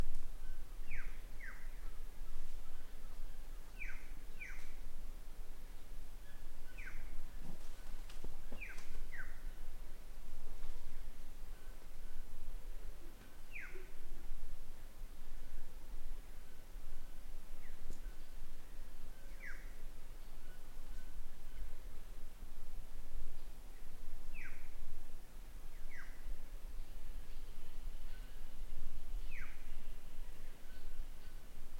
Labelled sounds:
Cayenne Jay (Cyanocorax cayanus)
- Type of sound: call
- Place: Rewa, Awarmie Mountain, Guyana
- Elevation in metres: 100
- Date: 2010-03-18 08:55